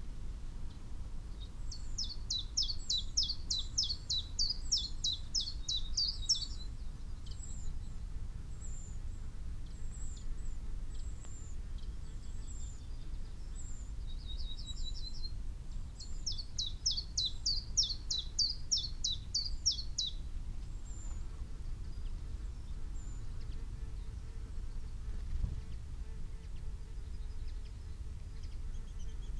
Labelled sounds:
Common Chiffchaff (Phylloscopus collybita)
- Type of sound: song